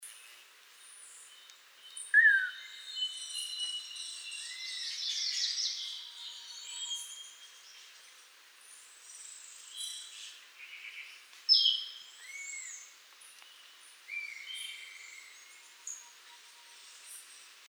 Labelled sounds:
Long-tailed Manakin (Chiroxiphia linearis)
- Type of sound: call
- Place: Canada Honda, near El Triunfo, Chiapas, Mexico
- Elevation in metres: 1200
- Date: 2015-03-27 12:07
- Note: first call certain, the next, different, loud note is also believed to be this species based on other experiences